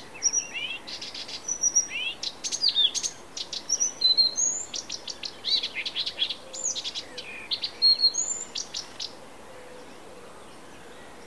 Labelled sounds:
Blyth's Reed Warbler (Acrocephalus dumetorum)